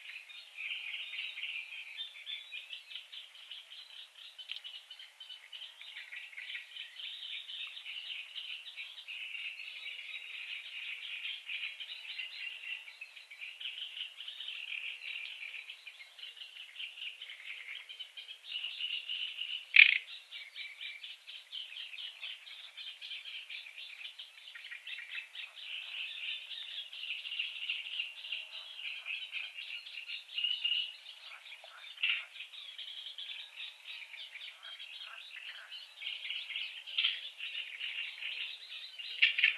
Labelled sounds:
Great Reed Warbler (Acrocephalus arundinaceus)